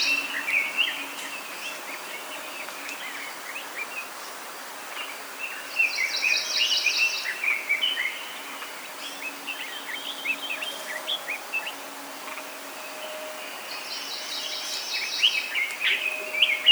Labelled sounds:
Oahu Elepaio (Chasiempis ibidis)